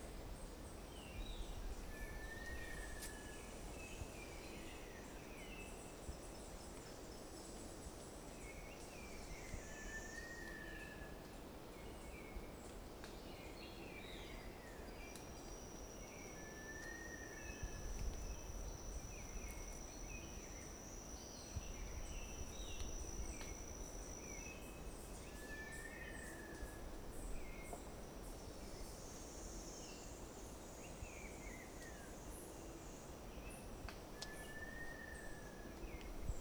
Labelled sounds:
Little Tinamou (Crypturellus soui)
- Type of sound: song